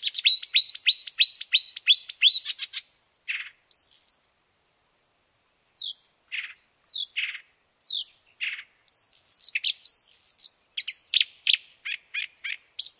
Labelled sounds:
Marsh Warbler (Acrocephalus palustris)